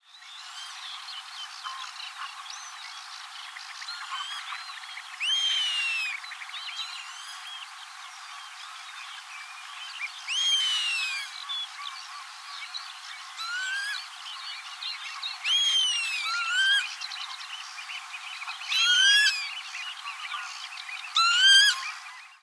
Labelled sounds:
Northern Lapwing (Vanellus vanellus)
- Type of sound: begging call, call
- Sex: female
- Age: juvenile
- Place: King's Lynn and West Norfolk District, Norfolk, England, United Kingdom
- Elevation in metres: 0
- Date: 2023-05-13 08:30
- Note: Adult (seen) calling to begging chick which remained hidden some distance away